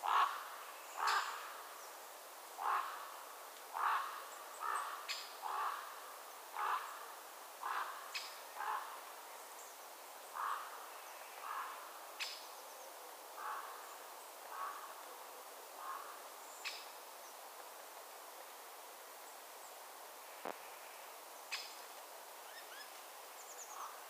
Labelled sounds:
Great Spotted Woodpecker (Dendrocopos major)